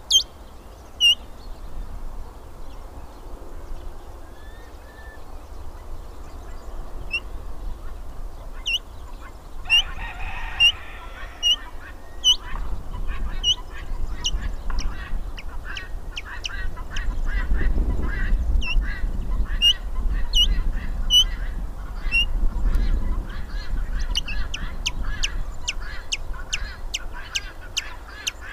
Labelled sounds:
Black-winged Kite (Elanus caeruleus)